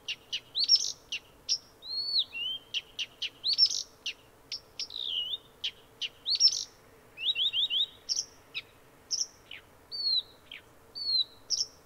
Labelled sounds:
Blyth's Reed Warbler (Acrocephalus dumetorum)